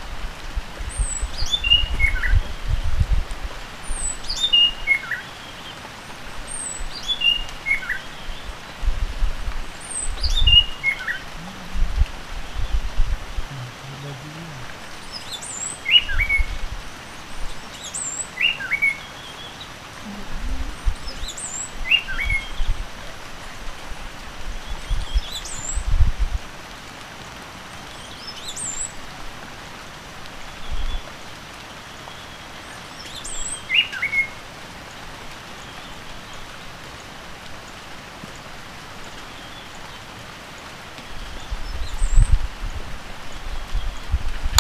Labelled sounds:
Grey-breasted Wood Wren (Henicorhina leucophrys)
- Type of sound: song